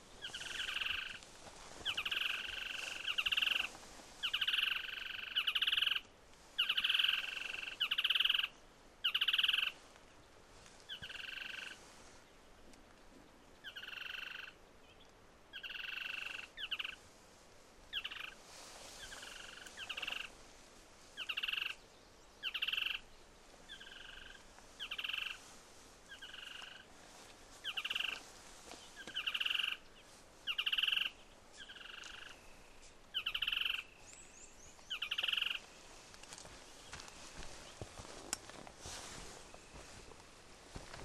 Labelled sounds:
Tschudi's Tapaculo (Scytalopus acutirostris)
- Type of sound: call